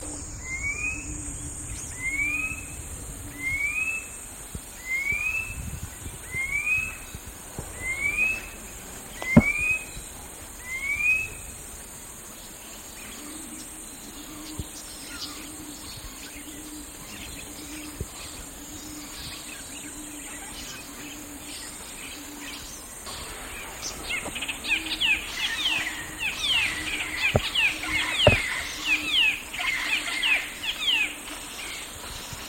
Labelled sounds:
Grey-headed Cuckooshrike (Edolisoma schisticeps)
- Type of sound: song
- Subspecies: poliopsa
- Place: East Levee, Freeport, Papua, Indonesia
- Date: 2002-04-09 10:00